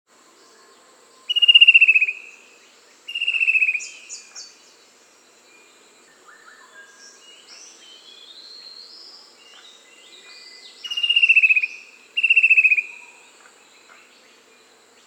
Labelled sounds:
Fan-tailed Cuckoo (Cacomantis flabelliformis)
- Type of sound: song
- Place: Lake Eacham, Atherton Tableland Qld, Australia
- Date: 2012-01-25 07:20